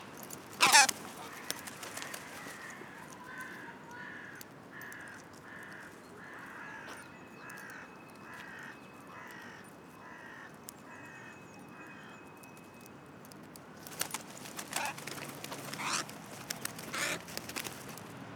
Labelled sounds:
Carrion Crow (Corvus corone)
- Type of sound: alarm call, call
- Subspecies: corone
- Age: juvenile
- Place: Jardin des Plantes, Paris, Paris, Île-de-France, France
- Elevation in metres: 40
- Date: 2019-12-14 16:30
- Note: G116 (1cy) being harassed by other crows from the roost. Distance: ~2m Equipment: Tascam DR-100mkIII + Sennheiser ME66/K6 + Rycote Super Softie Edits: none